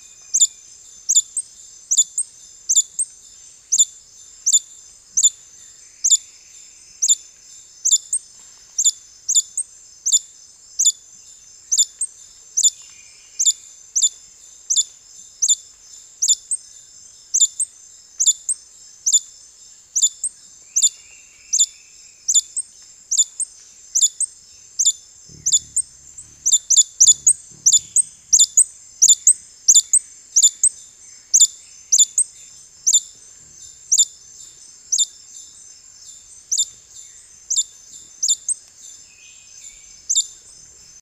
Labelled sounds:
Great-billed Hermit (Phaethornis malaris)
- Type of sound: song